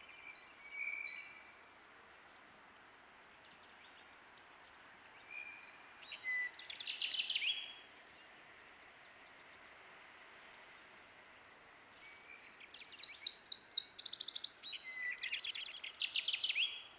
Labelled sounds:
Nashville Warbler (Leiothlypis ruficapilla)